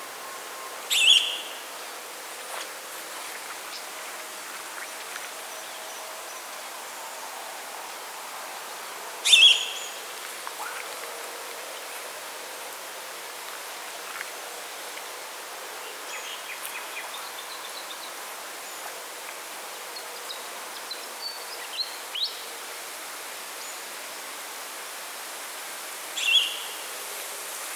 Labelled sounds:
Javan Cuckooshrike (Coracina javensis)
- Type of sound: call
- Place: Bali Barat, Bali, Indonesia
- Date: 2019-08-02 06:17
- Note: First call from a perched, second call as the bird took flight, third call when on perched another tree